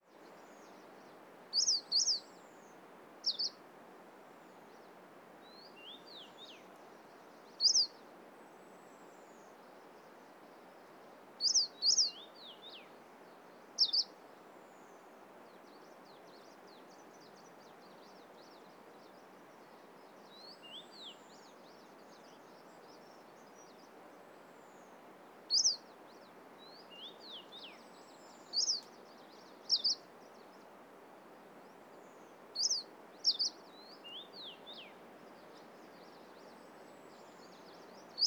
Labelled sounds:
Hume's Leaf Warbler (Phylloscopus humei)
- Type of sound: call, song
- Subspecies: humei
- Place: Karasay District, Almaty Province, Kazakhstan
- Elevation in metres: 2230
- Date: 2022-06-19 08:39